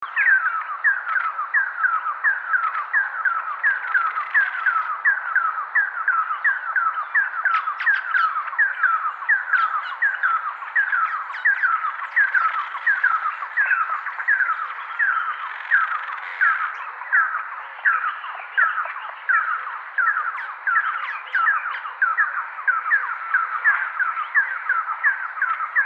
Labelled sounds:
Red-and-yellow Barbet (Trachyphonus erythrocephalus)
- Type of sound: song
- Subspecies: erythrocephalus
- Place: PDs Patch, W of Arusha, Arusha Region, Tanzania
- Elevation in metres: 1400
- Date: 2017-11-07 07:00